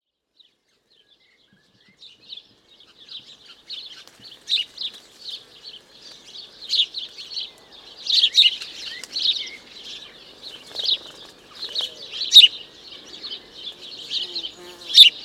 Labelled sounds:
House Sparrow (Passer domesticus)
- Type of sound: call, wing beats, insect noises
- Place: Great Britain (near Saint Mellons), Cardiff, Wales, United Kingdom
- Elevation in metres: 10
- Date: 2023-06-17 14:30